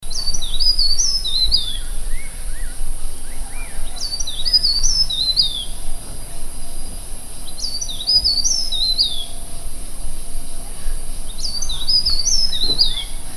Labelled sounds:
Mountain Leaf Warbler (Phylloscopus trivirgatus)
- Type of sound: song
- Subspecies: parvirostris
- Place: Fraser's Hill, Pahang, Malaysia
- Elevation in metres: 1150
- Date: 2011-06-12 07:20